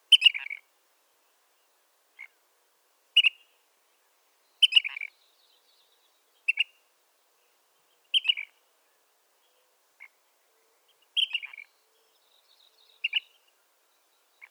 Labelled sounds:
Ash-throated Flycatcher (Myiarchus cinerascens)
- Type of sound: dawn song